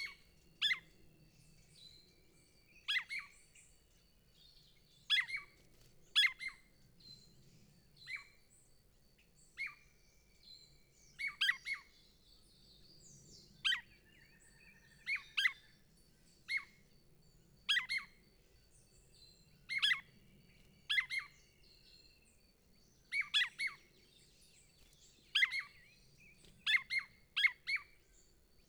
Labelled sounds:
Blue Manakin (Chiroxiphia caudata)